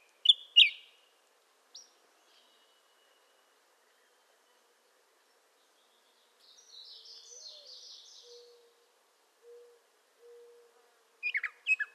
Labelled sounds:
Curve-billed Thrasher (Toxostoma curvirostre)